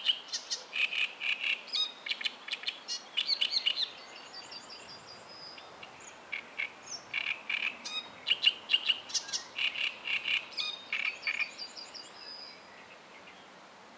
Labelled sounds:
Great Reed Warbler (Acrocephalus arundinaceus)
- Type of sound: song